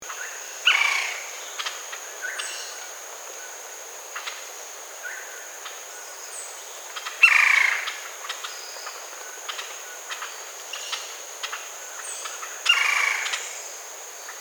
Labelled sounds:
Lineated Woodpecker (Dryocopus lineatus)
- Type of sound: song
- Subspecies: lineatus
- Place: 5km west of San Isidro, Bolivar, Venezuela
- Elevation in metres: 170
- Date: 2008-07-10 08:00